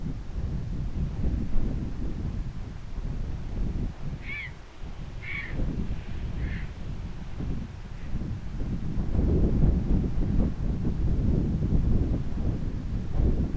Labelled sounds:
Grey Heron (Ardea cinerea)
- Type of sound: call
- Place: Balranald RSPB Reserve -- Car Park, Na h-Eileanan an Iar, Scotland, United Kingdom
- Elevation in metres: 0
- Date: 2021-11-07 22:50
- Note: Bird recorded in a carpark surrounded by meadows. Autonomous recording. Clear night. No edits